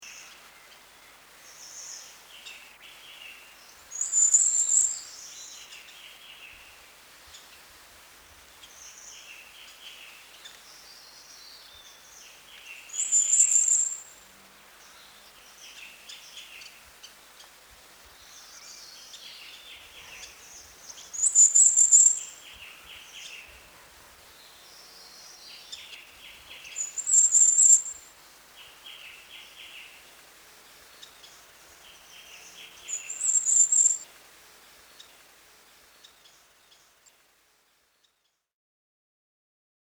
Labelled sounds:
Yellow-breasted Warbler (Phylloscopus montis)
- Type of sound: song
- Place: Mount Kinabalu, Sabah, Borneo, Malaysia
- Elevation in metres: 1700